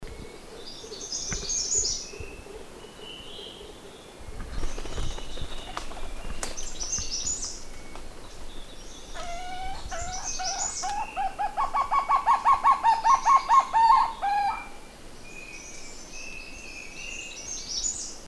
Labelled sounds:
Moustached Kingfisher (Actenoides bougainvillei)
- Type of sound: song
- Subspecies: excelsus
- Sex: male
- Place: Chupukama Ridge Guadalcanal 1470m, Solomon Islands
- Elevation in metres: 1470
- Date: 2015-09-17 08:01
- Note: The bird flew past me, 1m off the ground, landed 8m away and called almost immediately. Mossy forest. [Thanks to AMNH for allowing me to join their CEPF-funded expedition]